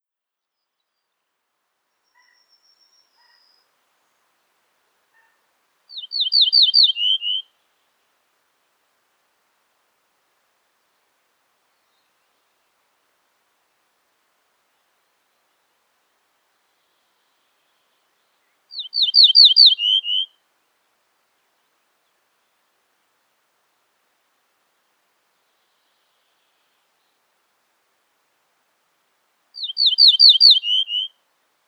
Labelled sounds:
Ortolan Bunting (Emberiza hortulana)
- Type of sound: song
- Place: Karitsa, Rakvere, Lääne-Viru maakond, Estonia
- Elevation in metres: 100
- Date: 2021-05-25 13:00